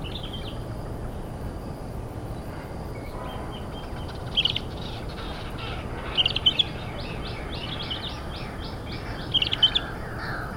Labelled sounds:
Sooty-headed Bulbul (Pycnonotus aurigaster)